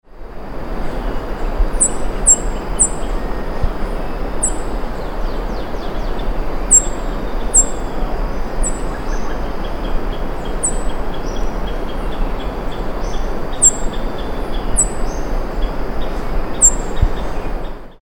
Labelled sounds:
Blue Dacnis (Dacnis cayana)
- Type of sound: call
- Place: Quita Calzones, Manu Road, Cusco, Peru
- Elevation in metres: 1000
- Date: 2008-09-17 6:40